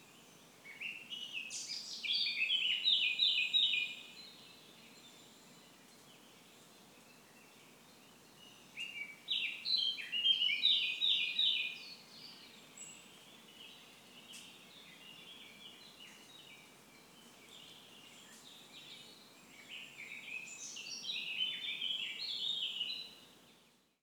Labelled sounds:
Eurasian Blackcap (Sylvia atricapilla)
- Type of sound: song